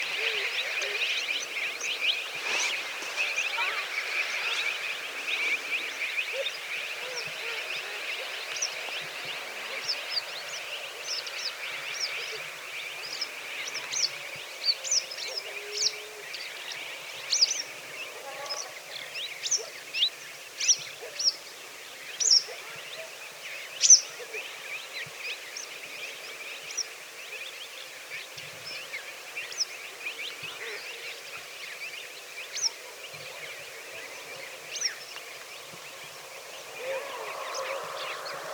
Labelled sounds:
Mongolian Finch (Bucanetes mongolicus)
- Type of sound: flight call
- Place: Durgun, Khovd, Mongolia
- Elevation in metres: 1200
- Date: 2022-09-03 09:00